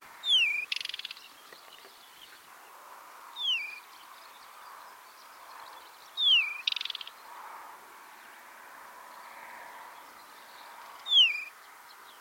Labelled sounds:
Desert Wheatear (Oenanthe deserti)
- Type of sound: song
- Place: Zaida, Khenifra Province, Meknes-Tafilalet, Morocco
- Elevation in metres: 1500
- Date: 2012-04-28 06:00